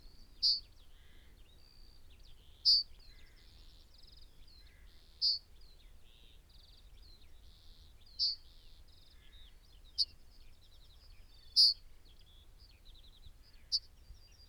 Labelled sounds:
Yellowhammer (Emberiza citrinella)
- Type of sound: call
- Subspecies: citrinella
- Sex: male
- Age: adult
- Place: Ryedale District, (near Helperthorpe), North Yorkshire, England, United Kingdom
- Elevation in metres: 90
- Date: 2021-06-06 07:42
- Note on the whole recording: Yellowhammer call ... dpa 4060s in parabolic to MixPre3 ... not edited ... background noise ... from a post